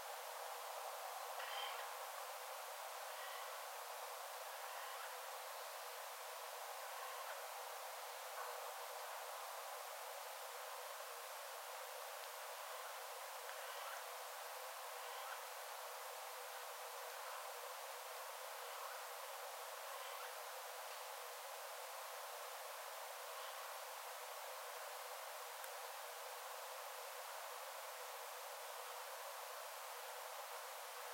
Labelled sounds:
Eurasian Jay (Garrulus glandarius)
- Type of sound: call
- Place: Bobingen / Schwettinger -in Bayern, Germany
- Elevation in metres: 516
- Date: 2018-09-06